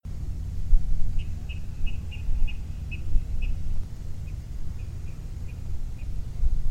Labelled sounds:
Water Rail (Rallus aquaticus)
- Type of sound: nocturnal flight call
- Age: adult
- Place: Pléhédel, Côtes-d'Armor, Bretagne, France
- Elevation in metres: 100
- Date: 2020-05-20 03:30
- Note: I shortened the time between the two sets of the bird going away